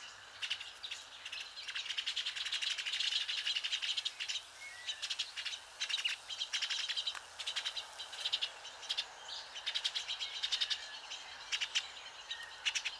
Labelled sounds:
Orchard Oriole (Icterus spurius)